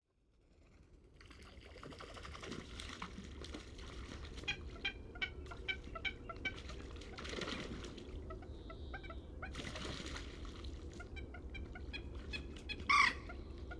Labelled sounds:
Common Moorhen (Gallinula chloropus)
- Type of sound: call
- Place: Great Britain (near Saint Mellons), Cardiff, Wales, United Kingdom
- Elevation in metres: 10
- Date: 2022-02-11 10:09
- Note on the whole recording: A group of approximately 4 birds interacting on a reen